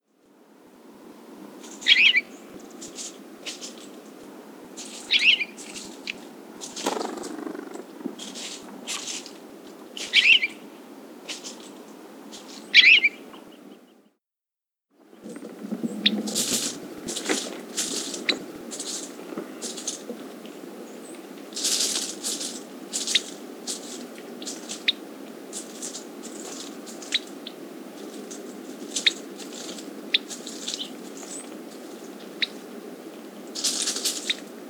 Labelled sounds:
Purple Finch (Haemorhous purpureus)
- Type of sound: call, song
- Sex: male, uncertain
- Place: Los Osos, Montana de Oro Campground, San Luis Obispo County, California, United States
- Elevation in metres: 20
- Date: 2020-11-21 10:53
- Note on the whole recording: Tidilip call. I originally thought this might be a juvenile practicing a portion of the adult’s disjunct song as it is singing the same note over and over unlike the adult varied notes. BUT per Peterson states some calls “are like phrases from the Disjunct song, but are given over and over”. ——-I edited out the middle of this recording to skip over handling noise. The second half has the distinct “pwik” calls ( 0:15.5 ) of the Purple Finch. (Sennheiser ME62 omni mic, 24 inch Roché parabola, Marantz PMD 661)